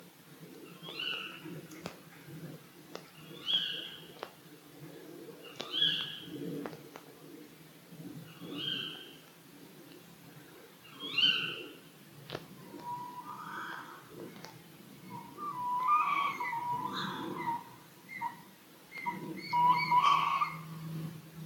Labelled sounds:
Tawny Owl (Strix aluco)
- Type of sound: duet
- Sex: female, male
- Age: adult
- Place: Neustadt bei Coburg, Oberfranken, Bayern, Germany
- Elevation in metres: 340
- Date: 2021-11-03 18:00